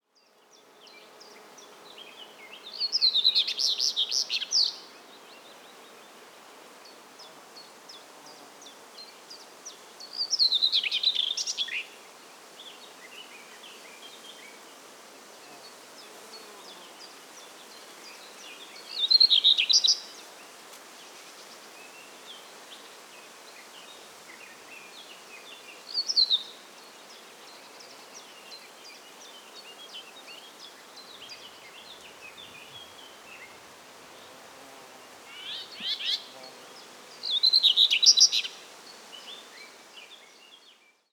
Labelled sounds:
Common Whitethroat (Curruca communis)
- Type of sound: call, song
- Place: Gmina Koszarawa (near Koszarawa), Powiat żywiecki, Śląskie, Poland
- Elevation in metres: 550
- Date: 2021-07-04 12:30